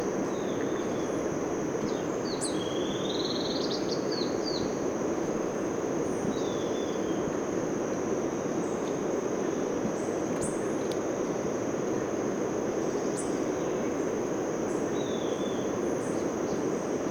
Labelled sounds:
Foothill Elaenia (Myiopagis olallai)
- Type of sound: song
- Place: Pan de Azúcar, sector Huampal, PN Yanachaga-Chemillen, Pasco, Peru
- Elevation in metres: 1000
- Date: 2010-08-24 16:42
- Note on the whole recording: not seen. ID by Dan Lane. First thought to be Marble-faced Bristle-Tyrant, a species quite common here